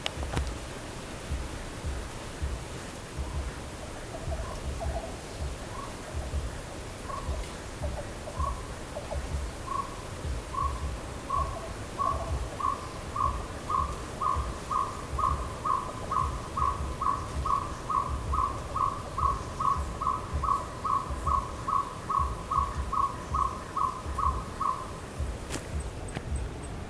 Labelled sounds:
Javan Owlet (Glaucidium castanopterum)
- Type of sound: call
- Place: Kondang Merak, South Malang, East Java, Indonesia
- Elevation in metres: 2
- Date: 2016-08-31 11:30